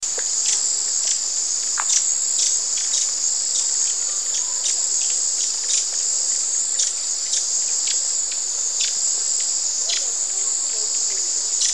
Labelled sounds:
Emperor Fairywren (Malurus cyanocephalus)
- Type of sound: call
- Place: Biak, Indonesia
- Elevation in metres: 66
- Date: 2019-08-22 16:18